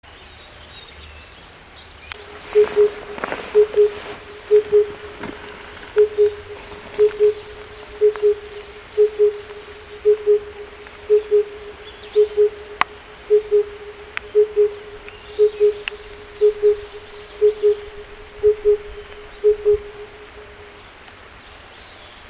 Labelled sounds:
Oriental Cuckoo (Cuculus optatus)
- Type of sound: song
- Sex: male
- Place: Gornyy Khutor, Chernigovskiy rayon, Primorskiy kray, Russian Federation
- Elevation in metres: 180
- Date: 2015-05-18 11:30